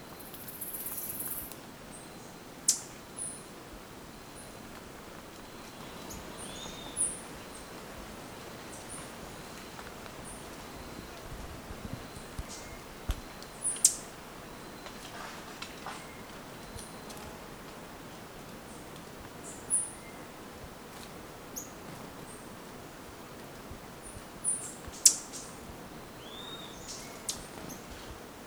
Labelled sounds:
Ashy-throated Bush Tanager (Chlorospingus canigularis)
- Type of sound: call